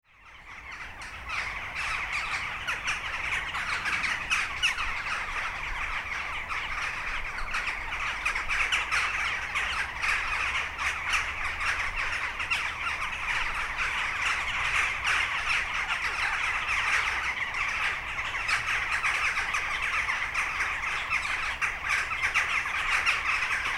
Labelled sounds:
Western Jackdaw (Coloeus monedula)
- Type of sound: call
- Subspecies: spermologus
- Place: Send, Surrey, England, United Kingdom
- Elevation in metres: 25